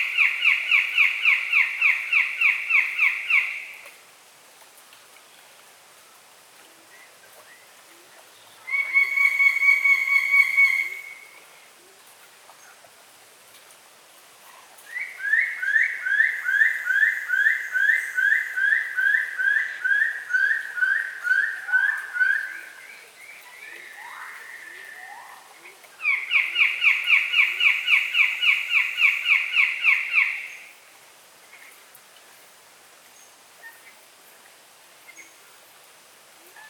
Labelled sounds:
Lesser Bird-of-paradise (Paradisaea minor)
- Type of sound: song